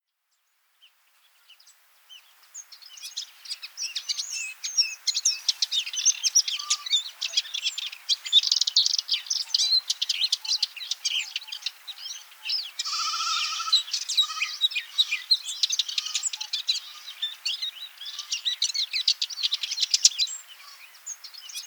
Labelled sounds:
Eastern Subalpine Warbler (Curruca cantillans)
- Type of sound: subsong
- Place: Caio, Cacheu, Guinea-Bissau
- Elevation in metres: 0
- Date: 2020-01-16 11:55